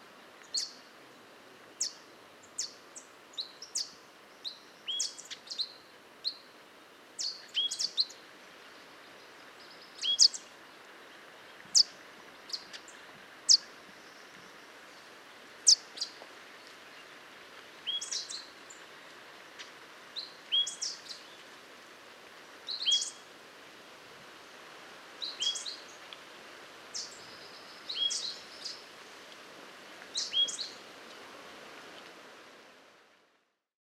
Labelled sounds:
White-vented Euphonia (Euphonia minuta)